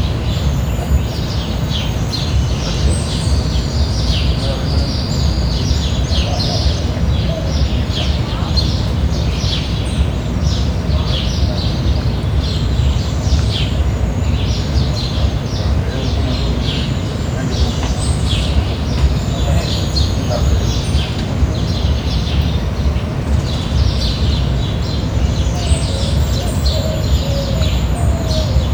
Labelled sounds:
White-winged Dove (Zenaida asiatica)
- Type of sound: song